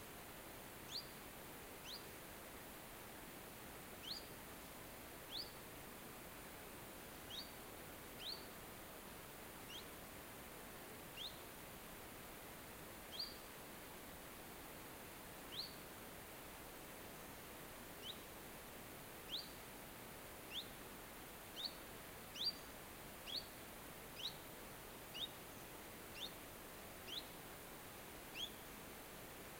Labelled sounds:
Common Chiffchaff (Phylloscopus collybita)
- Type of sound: call
- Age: adult
- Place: Dubrava, Brescki rajon, Brest Region, Belarus
- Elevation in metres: 160
- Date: 2021-09-03 06:40